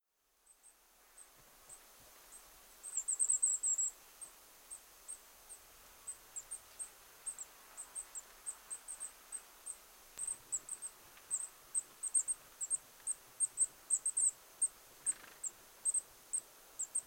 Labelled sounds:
Golden-crowned Kinglet (Regulus satrapa)
- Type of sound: call
- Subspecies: olivaceus
- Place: Deer Park Campground, Olympic National Park, Washington, United States
- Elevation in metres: 1600
- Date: 2015-08-19 13:00